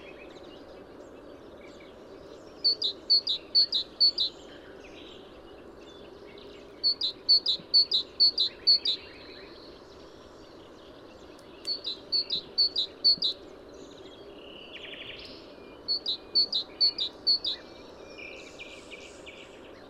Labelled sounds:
Great Tit (Parus major)
- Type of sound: song